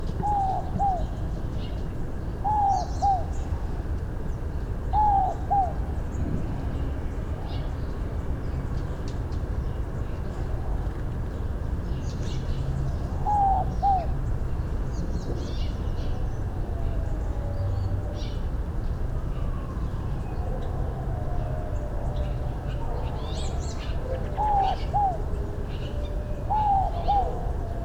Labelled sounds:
Inca Dove (Columbina inca)
- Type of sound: song
- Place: Mx, Distrito Federal, Lomas de Bezares, Calle Colina, Mexico
- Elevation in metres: 2400
- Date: 2019-01-01 10:30